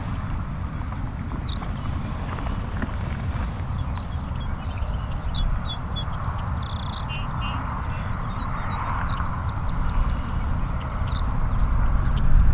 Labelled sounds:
Henslow's Sparrow (Centronyx henslowii)
- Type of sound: song
- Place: Battelle Darby Metro Park - Wetlands, United States
- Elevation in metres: 280
- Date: 2018-05-06 09:10
- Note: Natural vocalization from wet grass on a windy morning